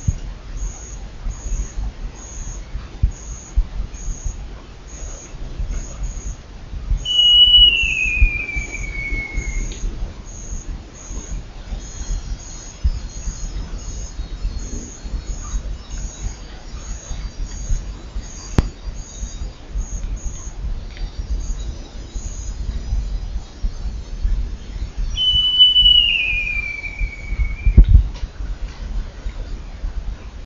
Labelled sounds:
Great Jacamar (Jacamerops aureus)
- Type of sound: song